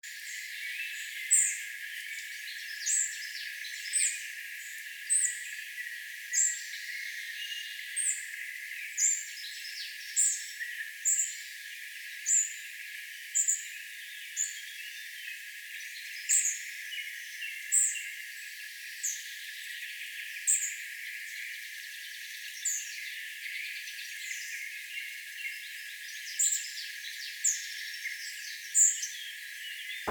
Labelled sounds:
Spotted Flycatcher (Muscicapa striata)
- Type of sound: alarm call
- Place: Cheboksary, gorod Cheboksary, Республика Чувашская - Чувашия, Russian Federation
- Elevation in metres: 190
- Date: 2014-05-24 09:30